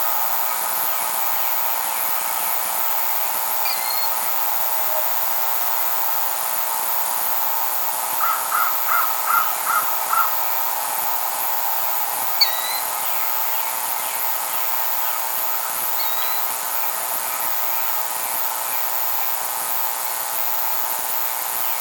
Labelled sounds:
Killdeer (Charadrius vociferus)
- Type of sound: call
- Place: South Burlington, Chittenden County, Vermont, United States
- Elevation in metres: 110
- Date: 2022-03-11 05:30